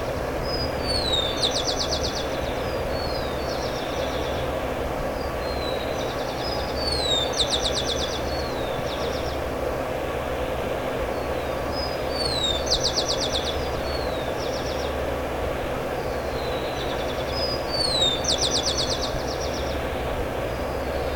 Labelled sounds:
Rufous-collared Sparrow (Zonotrichia capensis)
- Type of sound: song